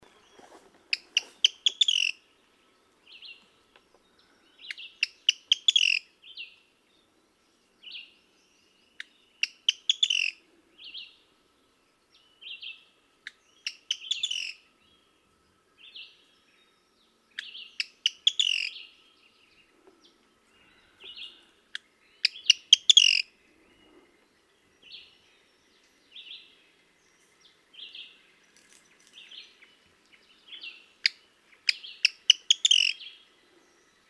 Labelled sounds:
Pearly-vented Tody-Tyrant (Hemitriccus margaritaceiventer)
- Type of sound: call, song
- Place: Jeremoabo, BA. Fazenda Estreito, Brazil
- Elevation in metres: 280
- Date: 2004-03-26 06:16